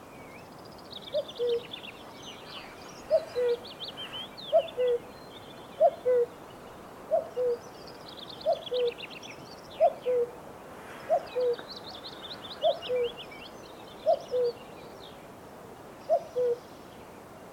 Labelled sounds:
Common Cuckoo (Cuculus canorus)
- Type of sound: song
- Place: Gmina Bystrzyca Kłodzka (near Klecienko), Kłodzko County, Lower Silesian Voivodeship, Poland
- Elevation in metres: 1200
- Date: 2022-05-11 6:15